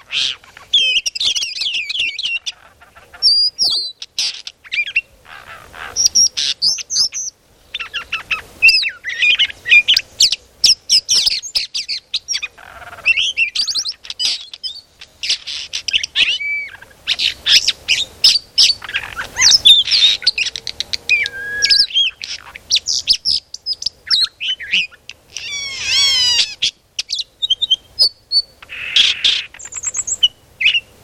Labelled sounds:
Mocking Cliff Chat (Thamnolaea cinnamomeiventris)
- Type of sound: song